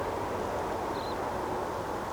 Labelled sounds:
Curlew Sandpiper (Calidris ferruginea)
- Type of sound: nocturnal flight call
- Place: Forêt de Sénart (near Draveil), Essonne, Île-de-France, France
- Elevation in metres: 90
- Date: 2021-08-13 04:06
- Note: 4h06. First time here in forest of Sénart